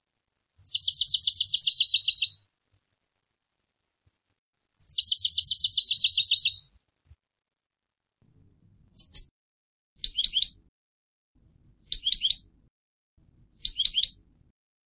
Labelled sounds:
European Goldfinch (Carduelis carduelis)
- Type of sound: song